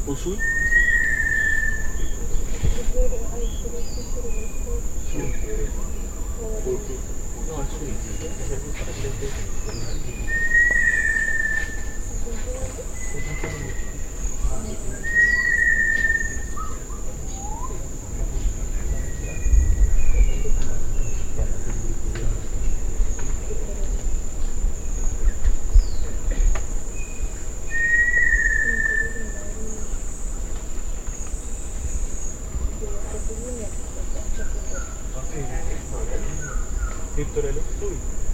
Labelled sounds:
Little Tinamou (Crypturellus soui)
- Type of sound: song